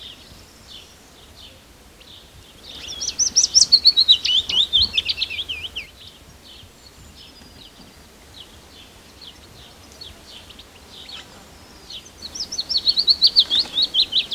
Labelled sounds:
Willow Warbler (Phylloscopus trochilus)
- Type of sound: call, song
- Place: Località Poderone, Magliano in Toscana, Grosseto, Italy
- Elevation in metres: 120
- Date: 2004-04-18 13:00